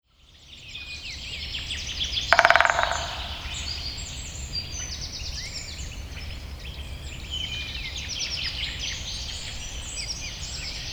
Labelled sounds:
Great Spotted Woodpecker (Dendrocopos major)
- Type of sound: drumming
- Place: Naturpark Stromberg-Heuchelberg, Baden-Württemberg, Germany
- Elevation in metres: 300
- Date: 2015-03-06
- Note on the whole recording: Morning. Deciduous forest